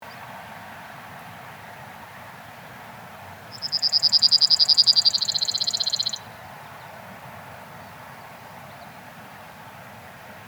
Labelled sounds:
Brewer's Sparrow (Spizella breweri)
- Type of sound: song
- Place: Nevada (near Winnemucca), Humboldt County, Nevada, United States
- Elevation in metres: 2500
- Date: 2017-06-22 11:30